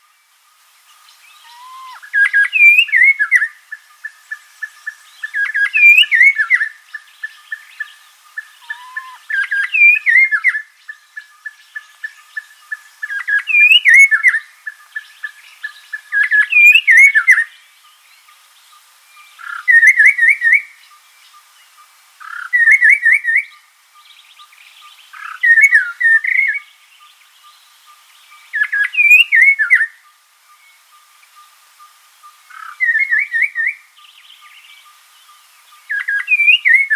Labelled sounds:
Chorister Robin-Chat (Cossypha dichroa)
- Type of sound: song
- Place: Shaw Park, Bathurst District, Eastern Cape, South Africa
- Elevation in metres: 70
- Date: 2017-11-26 07:29
- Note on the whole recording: Imitating (in part) Grey-headed Bushshrike, White-necked Raven, Black-headed Oriole and possibly Olive Bush Shrike, all incorporated into its own song